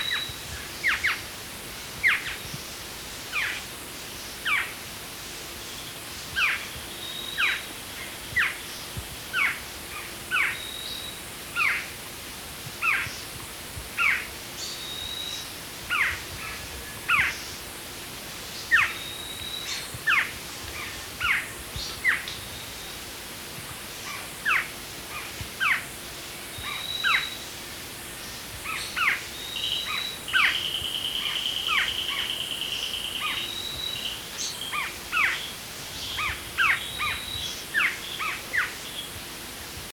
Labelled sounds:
Plain Antvireo (Dysithamnus mentalis)
- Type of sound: call